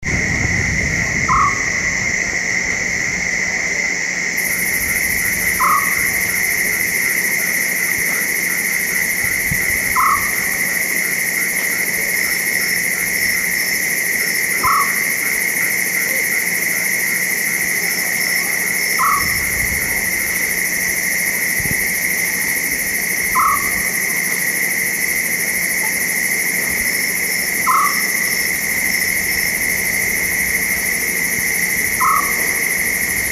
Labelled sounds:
African Scops Owl (Otus senegalensis)
- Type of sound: call
- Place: Masai Mara Reserve, Kenya
- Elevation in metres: 1600
- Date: 2011-05-18